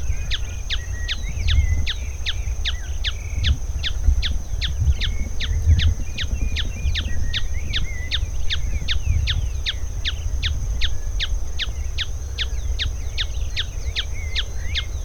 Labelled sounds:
Planalto Tapaculo (Scytalopus pachecoi)
- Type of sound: song